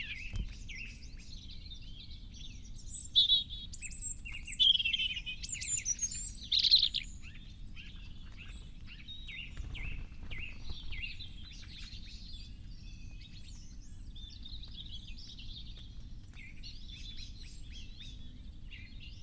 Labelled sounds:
European Robin (Erithacus rubecula)
- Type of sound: song